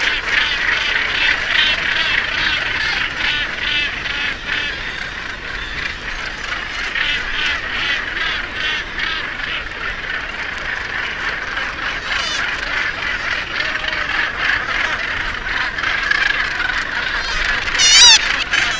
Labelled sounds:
Northern Gannet (Morus bassanus)